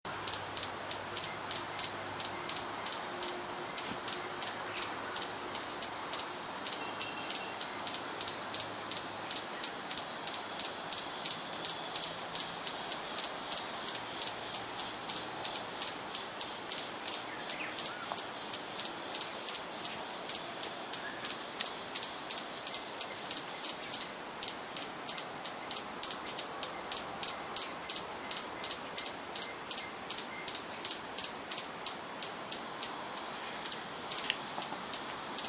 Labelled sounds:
Sapphire-spangled Emerald (Chionomesa lactea)
- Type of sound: song
- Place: Aracruz, Espirito Santo, Brazil
- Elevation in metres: 60
- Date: 2013-02-01 12:30